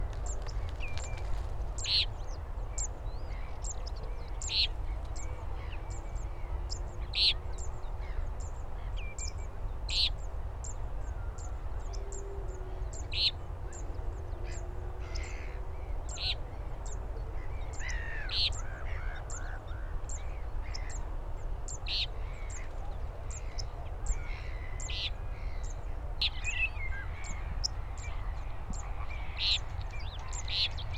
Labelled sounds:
Corn Bunting (Emberiza calandra)
- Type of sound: call
- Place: Saintes-Maries-de-la-Mer, Bouches-du-Rhone, Provence-Alpes-Côte d'Azur, France
- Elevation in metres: 0
- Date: 2023-04-26 18:30